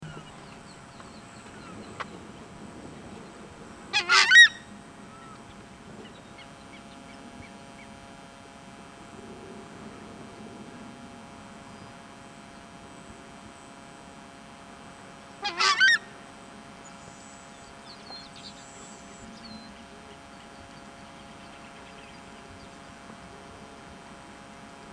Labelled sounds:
Southern Screamer (Chauna torquata)
- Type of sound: song
- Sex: female, male
- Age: adult
- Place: Mostardas, State of Rio Grande do Sul, Brazil
- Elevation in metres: 10
- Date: 2019-11-22 06:30